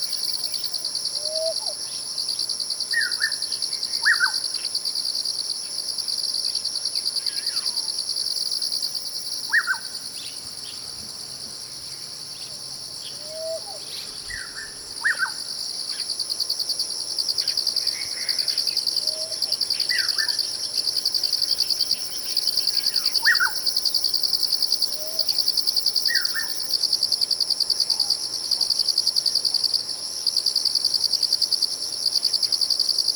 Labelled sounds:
Black-necklaced Scimitar Babbler (Erythrogenys erythrocnemis)
- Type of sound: song